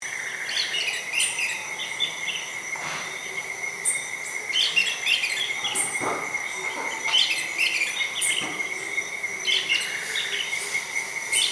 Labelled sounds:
Loggerhead Kingbird (Tyrannus caudifasciatus)
- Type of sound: call
- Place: Drapers, Portland Parish, Jamaica
- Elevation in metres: 130
- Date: 2022-12-17 07:00